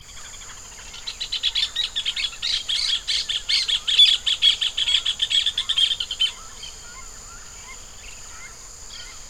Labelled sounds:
Rufous Hornero (Furnarius rufus)